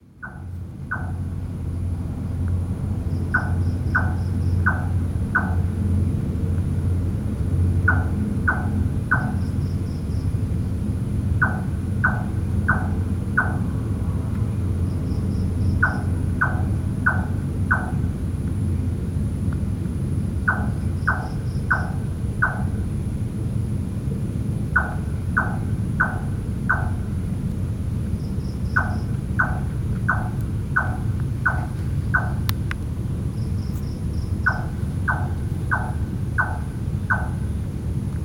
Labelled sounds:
Large-tailed Nightjar (Caprimulgus macrurus)
- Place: Mount Faber Park, Singapore
- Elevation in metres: 100
- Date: 2020-11-23 02:30